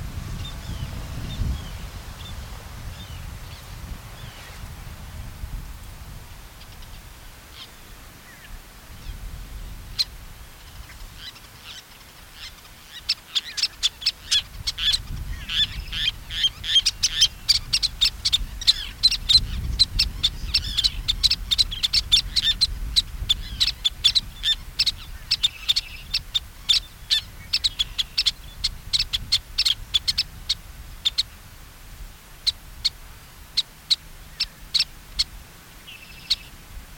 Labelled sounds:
Least Tern (Sternula antillarum)